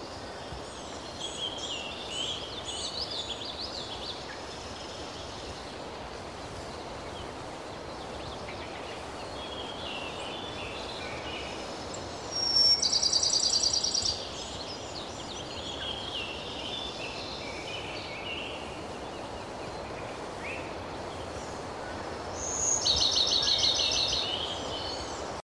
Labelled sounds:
Bachman's Sparrow (Peucaea aestivalis)
- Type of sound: song